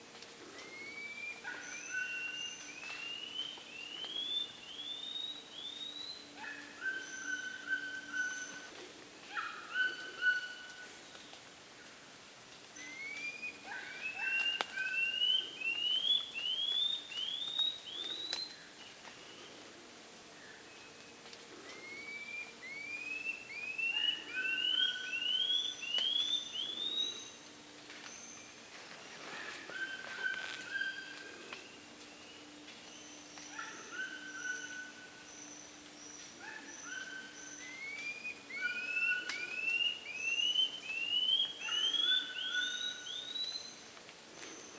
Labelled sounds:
Common Scale-backed Antbird (Willisornis poecilinotus)
- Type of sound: song
- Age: adult
- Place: Sinop, Cascalheiras - Mato Grosso, Brazil
- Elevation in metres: 340
- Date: 2023-02-18 8:57
- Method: in the hand